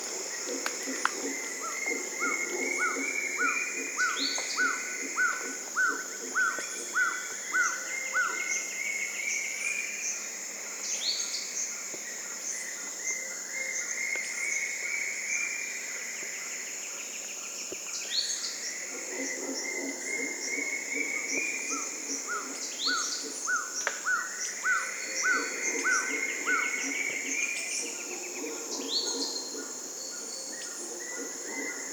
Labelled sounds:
Amazonian Trogon (Trogon ramonianus)
- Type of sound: call, song
- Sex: male
- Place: El Eden, Orellana, Orellana, Ecuador
- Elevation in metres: 240
- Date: 2022-01-11 07:30